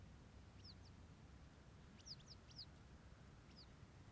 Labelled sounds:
Western Yellow Wagtail (Motacilla flava)
- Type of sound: call
- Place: Gmina Rydzyna (near Dąbcze), leszczyński, wielkopolskie, Poland
- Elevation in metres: 90
- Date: 2019-08-18 06:51